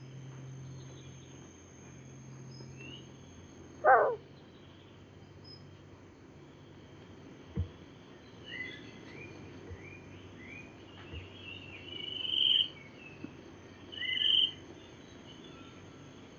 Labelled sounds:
Collared Scops Owl (Otus lettia)
- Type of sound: duet
- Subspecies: erythrocampe
- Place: Pak Sha O, Sai Kung District, New Territories, Hong Kong, China
- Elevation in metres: 70
- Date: 2021-04-20 19:00
- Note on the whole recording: Evergreen broadleaf secondary forest. Presumed to be part of a duet with the second bird not responding. A second isolated call at the end presumably from the other bird in the pair. Near the nest. Compare with XC823343. Normalised, 10dB NR, 24dB LP 3kHz